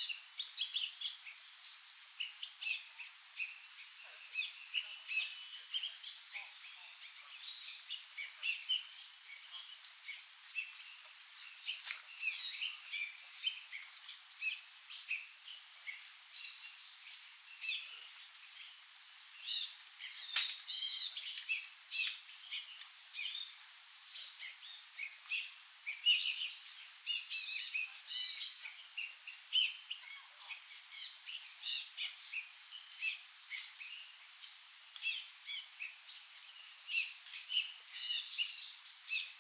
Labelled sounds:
Cinereous Bulbul (Hemixos cinereus)